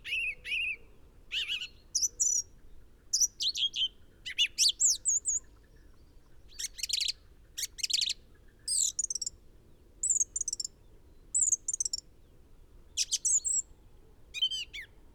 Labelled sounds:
Song Thrush (Turdus philomelos)
- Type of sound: song